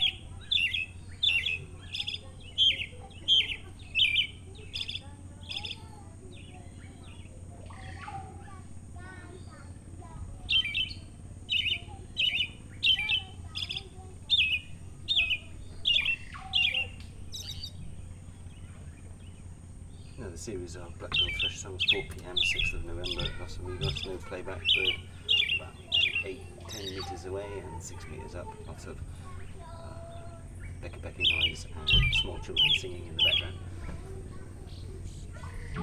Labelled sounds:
Black-billed Thrush (Turdus ignobilis)
- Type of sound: song